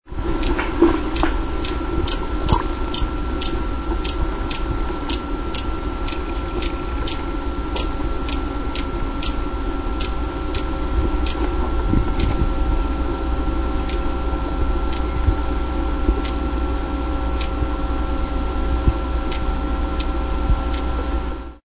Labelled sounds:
Speckled Hummingbird (Adelomyia melanogenys)
- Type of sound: call
- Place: Abra Marancunca, Puno, Peru
- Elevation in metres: 2110
- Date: 2011-05-24 14:10